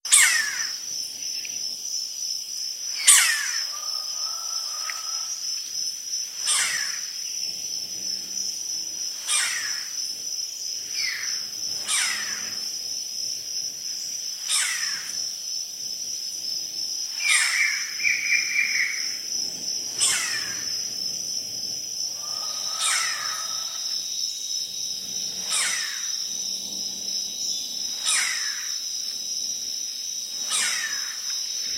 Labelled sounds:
Red-necked Woodpecker (Campephilus rubricollis)
- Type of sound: call
- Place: Santo Antônio do Leverger, Santo Antônio do Leverger, Mato Grosso, Brazil
- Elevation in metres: 150
- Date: 2013-08-12 17:00